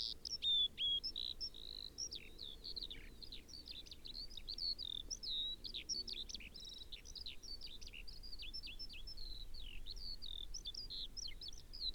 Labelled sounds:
Eurasian Skylark (Alauda arvensis)
- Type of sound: song